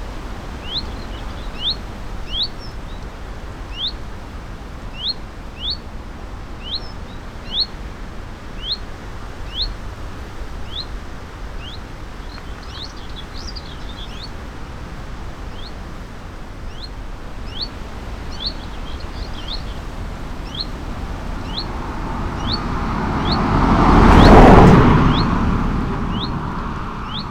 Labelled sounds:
Common Chiffchaff (Phylloscopus collybita)